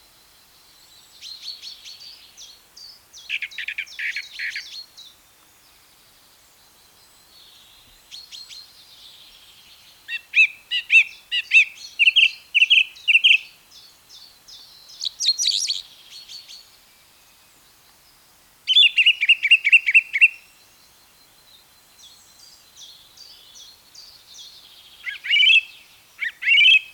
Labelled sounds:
Song Thrush (Turdus philomelos)
- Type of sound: song